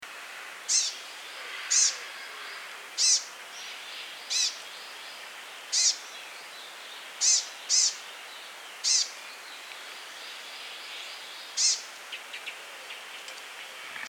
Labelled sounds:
Usambara Double-collared Sunbird (Cinnyris usambaricus)
- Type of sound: call
- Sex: male
- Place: Magamba Forest, Mazumbai Forest Reserve, Tanga, Tanzania
- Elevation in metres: 1700
- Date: 2017-10-22 10:16